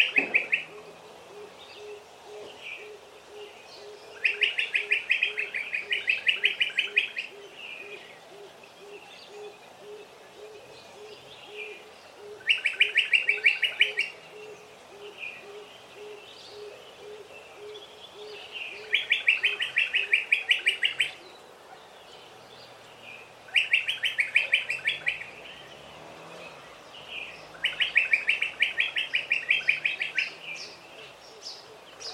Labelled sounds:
Bokmakierie (Telophorus zeylonus)